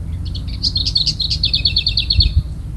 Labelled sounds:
Lesser Whitethroat (Curruca curruca)
- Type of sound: song
- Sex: male
- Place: Osijek, Općina Osijek, Osječko-baranjska županija, Croatia
- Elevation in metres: 10
- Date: 2021-04-24 11:30